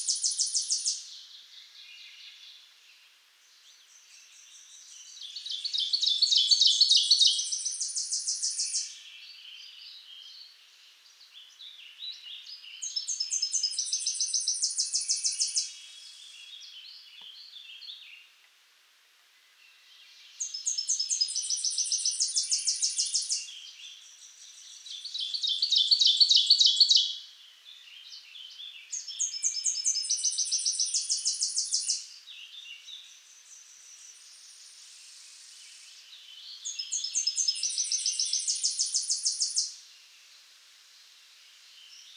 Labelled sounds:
Tennessee Warbler (Leiothlypis peregrina)
- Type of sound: song